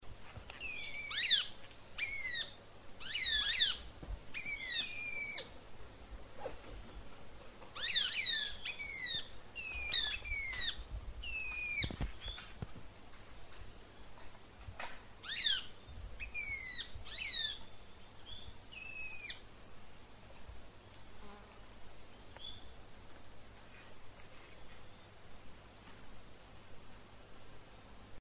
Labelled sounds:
Maranon Spinetail (Synallaxis maranonica)
- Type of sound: call, song
- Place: nr Jaen, Peru